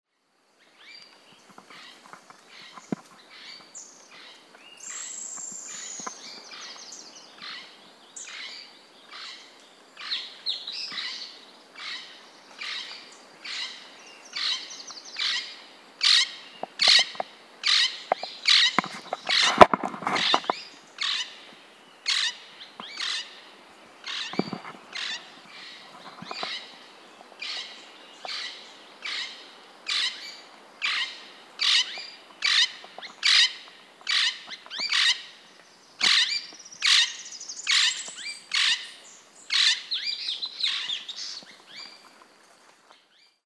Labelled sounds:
Red-billed Parrot (Pionus sordidus)
- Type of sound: flight call
- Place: RE Cerro Plateado (west border) - Cordillera del Cóndor, Ecuador
- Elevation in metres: 2000
- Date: 2016-09-05 10:00